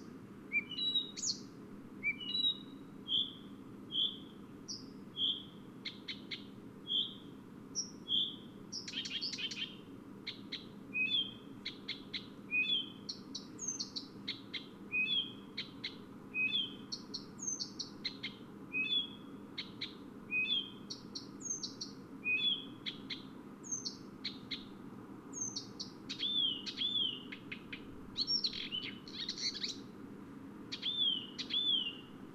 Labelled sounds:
Blyth's Reed Warbler (Acrocephalus dumetorum)
- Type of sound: song